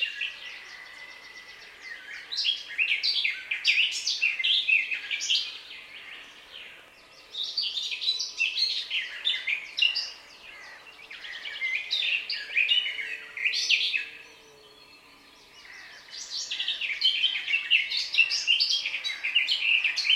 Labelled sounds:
Garden Warbler (Sylvia borin)